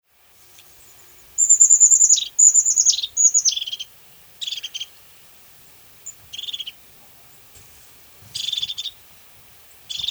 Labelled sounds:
European Crested Tit (Lophophanes cristatus)
- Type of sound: call
- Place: Hulsig, Skagen, Frederikshavn Municipality, North Denmark Region, Denmark
- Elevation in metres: 10
- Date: 2019-10-05 10:30